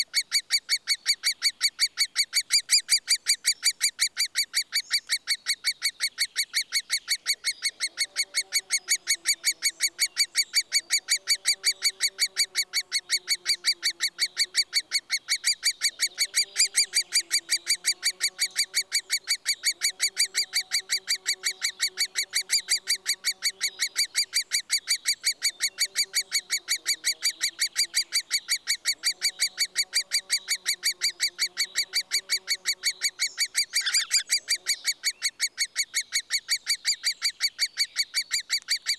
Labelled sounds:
Great Spotted Woodpecker (Dendrocopos major)
- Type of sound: begging call